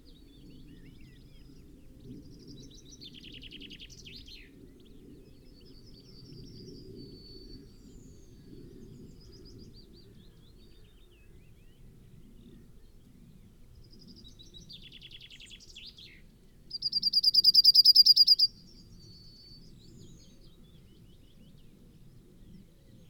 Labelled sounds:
Yellowhammer (Emberiza citrinella)